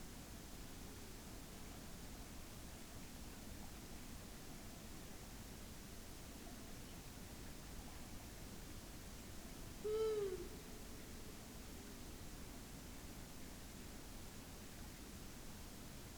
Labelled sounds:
Long-eared Owl (Asio otus)
- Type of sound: song